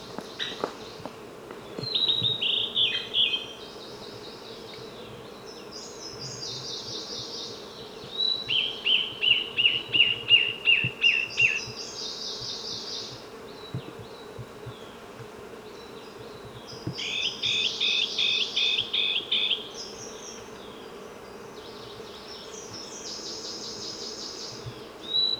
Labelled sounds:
Blue-and-white Flycatcher (Cyanoptila cyanomelana)
- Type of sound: song
- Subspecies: intermedia
- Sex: male
- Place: Baxianshan, Tianjin, Tianjin Shi, China
- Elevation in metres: 700
- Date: 2023-06-08 07:30
- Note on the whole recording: An individual with VERY similar vocalization to Zappey's Flycatcher. Photographed by Mo Xunqiang in the mean time